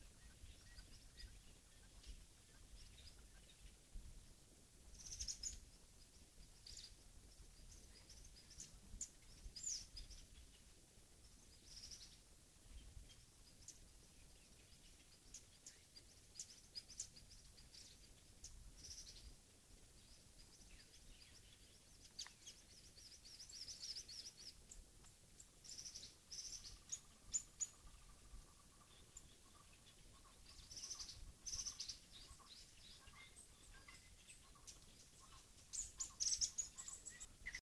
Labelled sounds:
Bar-winged Flycatcher-shrike (Hemipus picatus)
- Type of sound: song